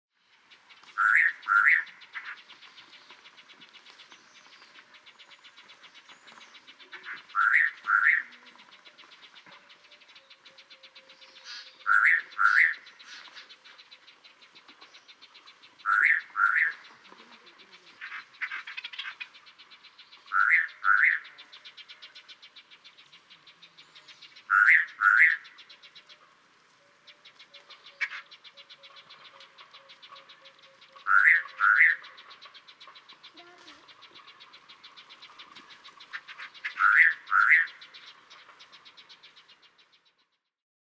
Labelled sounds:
Slate-colored Boubou (Laniarius funebris)
- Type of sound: call
- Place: Sof Omar, Ethiopia
- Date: 2015-12-11 10:00